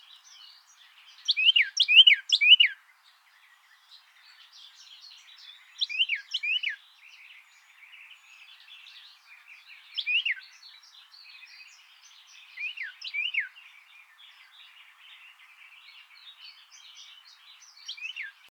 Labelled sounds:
Carolina Wren (Thryothorus ludovicianus)
- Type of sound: song